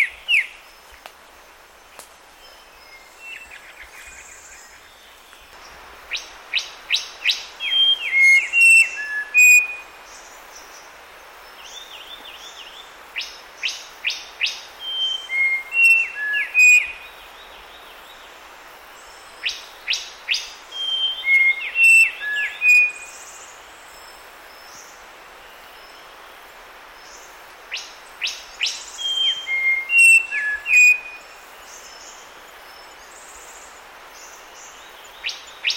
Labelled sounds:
Melodious Babbler (Malacopteron palawanense)